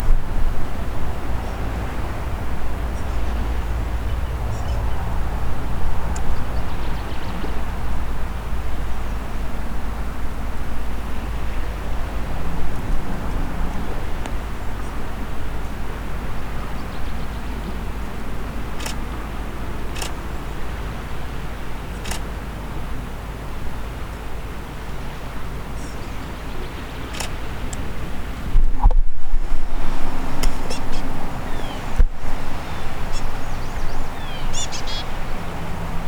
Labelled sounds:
Black-capped Chickadee (Poecile atricapillus)
- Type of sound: call
- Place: JW Wells State Park, Cedarville Township (near Stephenson), Menominee County, Michigan, United States
- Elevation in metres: 180
- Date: 2023-05-16 12:00